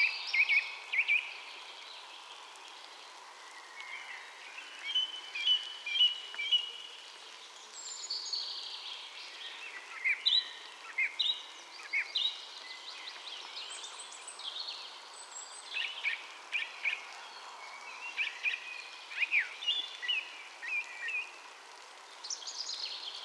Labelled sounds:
Song Thrush (Turdus philomelos)
- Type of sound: song